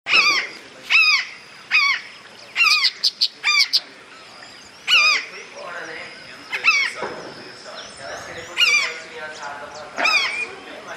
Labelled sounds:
Large-billed Tern (Phaetusa simplex)
- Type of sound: flight call, song
- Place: Pousada Piuval, Transpantaneira km 12, Poconé, MT, Brazil
- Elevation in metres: 120
- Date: 2017-10-18 06:44